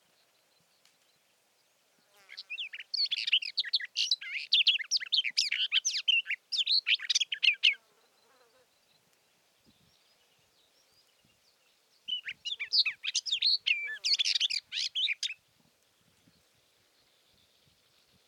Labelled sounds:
Barred Warbler (Curruca nisoria)
- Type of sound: song
- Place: Zaysan District, East Kazakhstan Region, Kazakhstan
- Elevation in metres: 400
- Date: 2014-05-23 15:30